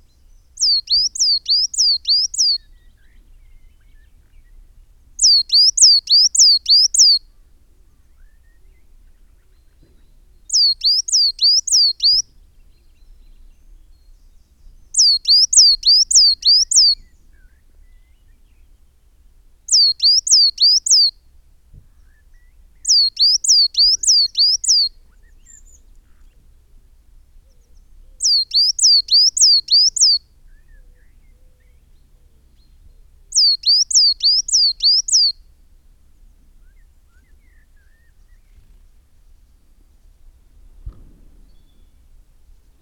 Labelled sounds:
Coal Tit (Periparus ater)
- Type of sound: song